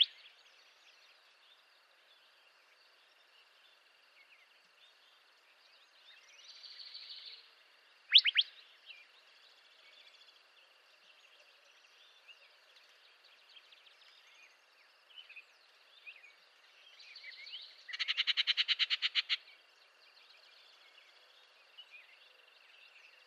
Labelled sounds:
Curve-billed Thrasher (Toxostoma curvirostre)